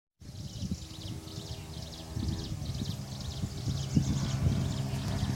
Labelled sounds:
Jungle Prinia (Prinia sylvatica)
- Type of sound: song
- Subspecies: gangetica
- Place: Sikanderpur Khurd, Lucknow, Uttar Pradesh, India
- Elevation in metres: 120
- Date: 2015-08-15 08:05
- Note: Heard repeated calls of the jungle prinia while actually looking for common iora